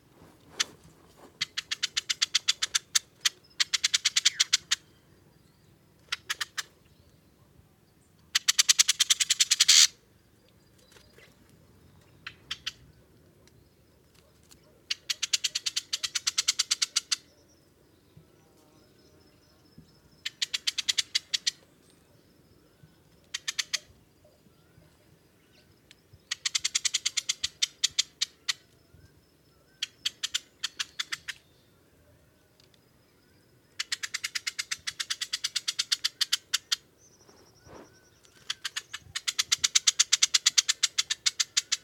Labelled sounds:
Long-billed Wren (Cantorchilus longirostris)
- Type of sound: call
- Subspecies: bahiae
- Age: adult
- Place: Damião, Paraíba, Brazil
- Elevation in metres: 600
- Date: 2022-10-27 08:00